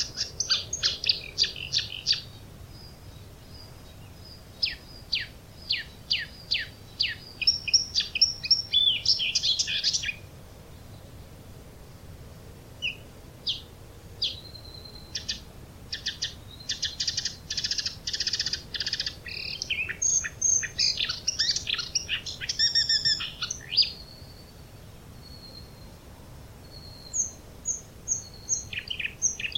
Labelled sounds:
Marsh Warbler (Acrocephalus palustris)
- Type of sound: song